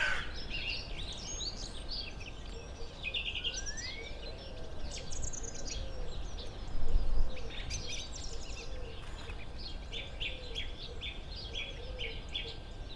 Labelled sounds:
Carrion Crow (Corvus corone)